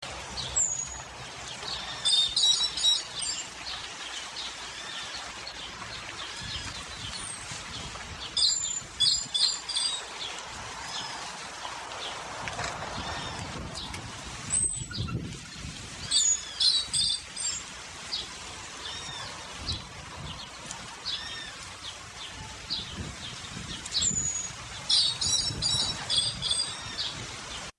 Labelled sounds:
Blacksmith Thrush (Turdus subalaris)
- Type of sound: call, song
- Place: Figueiras - Pelotas, Rio Grande do Sul, Brazil
- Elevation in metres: 7
- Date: 2005-12-05 08:25
- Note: sometimes seen as separate species, T. subalaris